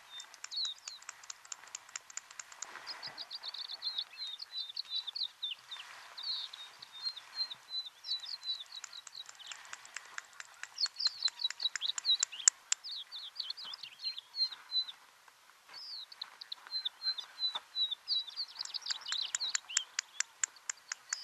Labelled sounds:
Wing-snapping Cisticola (Cisticola ayresii)